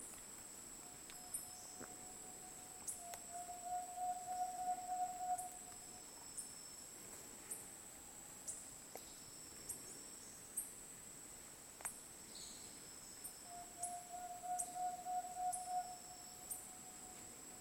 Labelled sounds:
Thrush-like Antpitta (Myrmothera campanisona)
- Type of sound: song
- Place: Km25, Piste de la Crique Dardanelles, Mana, French Guiana
- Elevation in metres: 70
- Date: 2012-12-15 11:14
- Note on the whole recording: Distance to mic. 15m. Natural atypical song. First four song phrases normal, 5th and 7th phrases with one atypical ‘flat’ note, then mixed numbers of typical and atypical notes from 8th to 16th (last) phrases